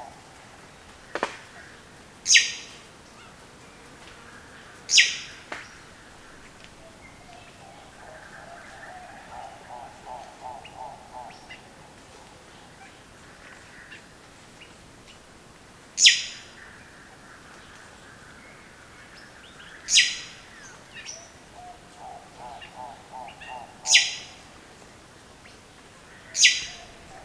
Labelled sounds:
Common Square-tailed Drongo (Dicrurus ludwigii)
- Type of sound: call